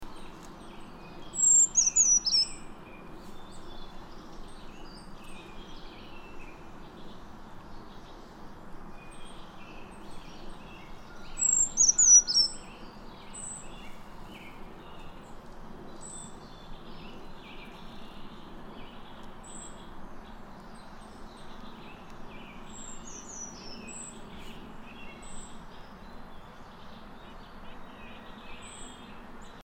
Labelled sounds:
Brown Creeper (Certhia americana)
- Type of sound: song
- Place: Swan Lake, Victoria, Vancouver Island, BC, Canada
- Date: 2013-03-29 08:59